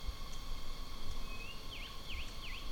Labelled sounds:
Yellow-throated Whistler (Pachycephala macrorhyncha)
- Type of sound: song
- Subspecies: macrorhyncha
- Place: Indonesia Masohi-Wahi Hwy., descent towards Wahai, Indonesia
- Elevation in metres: 850
- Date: 2013-02-14 08:00